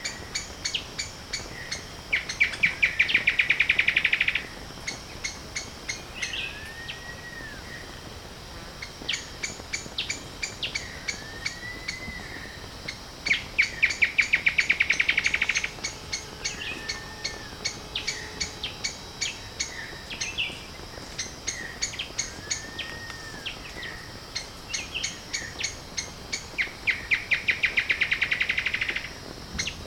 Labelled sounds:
Spot-tailed Antwren (Herpsilochmus sticturus)
- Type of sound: song
- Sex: male
- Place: Porto Grande, Porto Grande, Amapá, Brazil
- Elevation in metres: 90
- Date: 2016-03-15 08:00